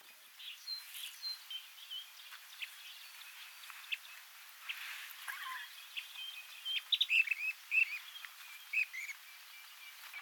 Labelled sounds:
Galapagos Flycatcher (Myiarchus magnirostris)